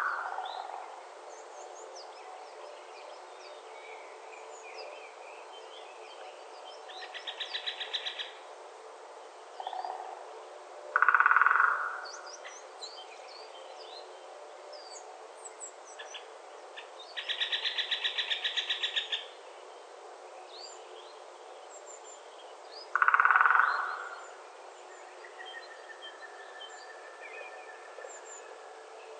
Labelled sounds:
Great Spotted Woodpecker (Dendrocopos major)